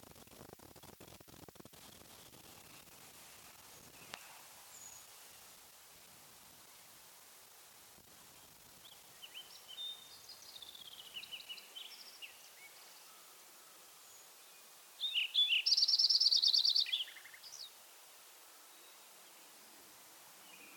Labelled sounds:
Lincoln's Sparrow (Melospiza lincolnii)
- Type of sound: song